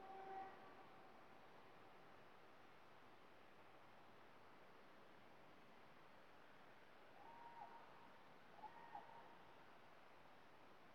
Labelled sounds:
Common Crane (Grus grus)
- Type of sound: call